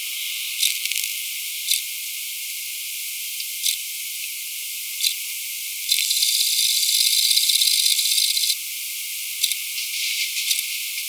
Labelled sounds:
Italian Bush-cricket (Montana stricta)
- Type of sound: calling song
- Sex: male
- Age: adult
- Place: Abruzzo, Maiella near Popoli, Italy
- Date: 1978-08-18 09:30
- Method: studio recording
- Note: Filename: mtst7802.wav; tape no.: U6r